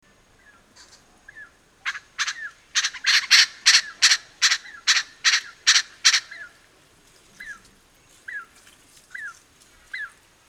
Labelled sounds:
White-rumped Babbler (Turdoides leucopygia)
- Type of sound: call
- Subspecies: lacuum
- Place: Simbo Resort, Lake Langano, Ethiopia
- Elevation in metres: 1600
- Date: 2014-12-28 08:00
- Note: calls from one of a pair moving through brushy dry forest at the base of a tall cliff